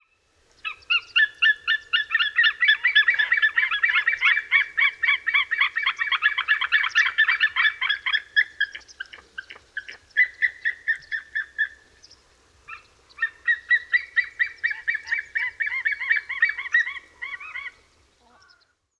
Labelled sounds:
White-tailed Eagle (Haliaeetus albicilla)
- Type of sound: call, flight call, main call
- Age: adult
- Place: Tullgarn, Hölö, Södermanland, Sweden
- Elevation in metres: 0
- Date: 2021-08-22 06:30
- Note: Recorded: • main call, klee klee klee, at 0:00.6 and 0:13 • dying away part of main call, ko-ko-kö, at 0:09 General observations: Sea bay with skerries and islets. Two adult eagles fly over the bay calling, starting at and returning to an island with high coniferous older trees. Clear skies. Temperature: 11°C/51.8°F. Northwesterly wind, light breeze. Sound classification and rendering: NatureGuides, 2020, Birds of Western Palearctic, AppStore Recording equipment: Dodotronic Hi-sound Stereo AOL Parabolic Microphone, Sony PCM-A10 Recorder